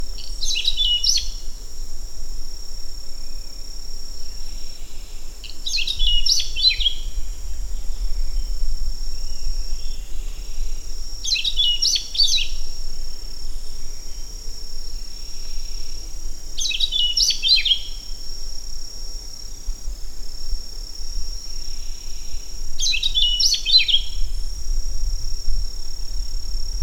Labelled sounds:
Black-headed Nightingale-Thrush (Catharus mexicanus)
- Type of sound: song
- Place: Lagos de Montebello, Chiapas, Mexico
- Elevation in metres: 1600
- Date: 2007-06-16 07:30